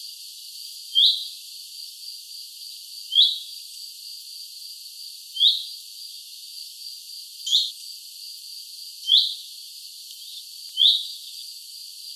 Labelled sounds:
Common Redstart (Phoenicurus phoenicurus)
- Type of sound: call
- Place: Sainte-Alvère, Dordogne, Aquitaine, France
- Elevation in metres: 170
- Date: 2014-05-21 11:30